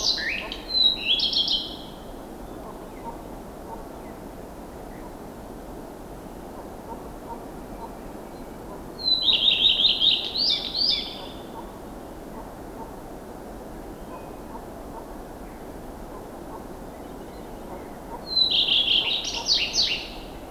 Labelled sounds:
Common Redstart (Phoenicurus phoenicurus)
- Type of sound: song